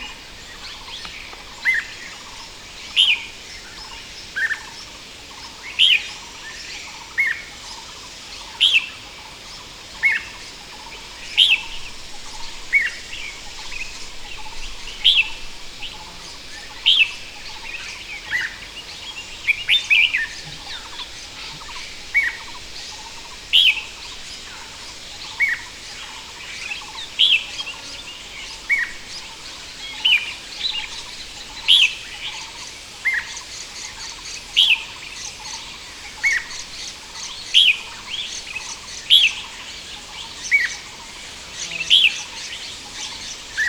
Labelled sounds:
Red-whiskered Bulbul (Pycnonotus jocosus)
- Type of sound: song